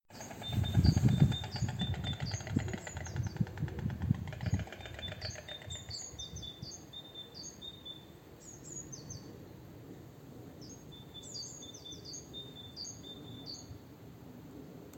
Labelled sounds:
Great Tit (Parus major)
- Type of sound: song
- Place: Soto del Real, Spain
- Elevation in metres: 900
- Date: 2020-02-07 12:35
- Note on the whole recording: Grabado en casco urbano de pueblo arbolado.Grabación amplificada